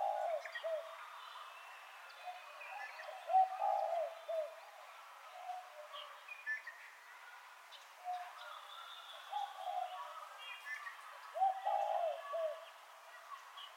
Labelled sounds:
Grey Treepie (Dendrocitta formosae)